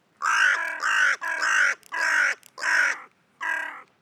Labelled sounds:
Carrion Crow (Corvus corone)
- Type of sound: alarm call
- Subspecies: corone
- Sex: female, male
- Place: Roseraie, Jardin des plantes, Paris, Île-de-France, France
- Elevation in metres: 40
- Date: 2019-06-30 09:30
- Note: Bonded pair Alice and Bob alarming and clicking from the ground as their neighbours Chad and Daphne trespass on their territory. Distance: <1m Equipment: Tascam DR-100mkIII + Sennheiser ME66/K6 + Rycote Super Softie Edits: none